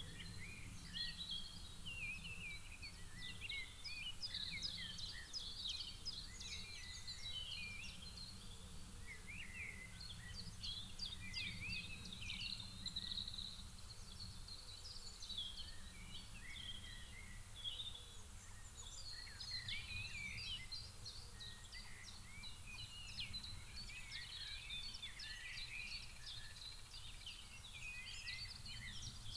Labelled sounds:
Common Chiffchaff (Phylloscopus collybita)
- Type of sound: song